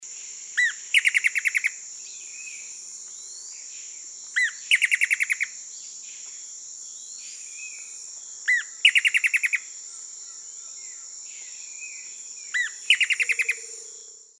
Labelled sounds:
Blackish Antbird (Cercomacroides nigrescens)
- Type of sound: call
- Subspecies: approximans
- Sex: male
- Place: Parque Nacional da Amazônia, Brazil
- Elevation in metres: 50
- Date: 2000-09-05 08:55